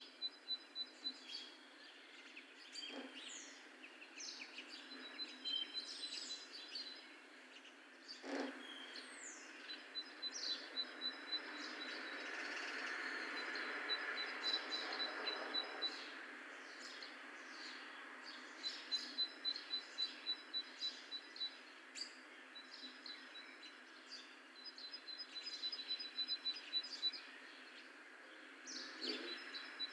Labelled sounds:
Great Tit (Parus major)
- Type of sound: song
- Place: Bobingen / Schwettinger -in Bayern, Germany
- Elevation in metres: 516
- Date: 2021-05-13